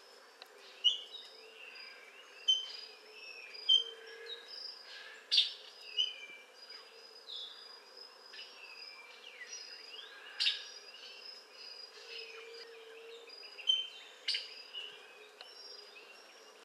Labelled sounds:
Summer Tanager (Piranga rubra)
- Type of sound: call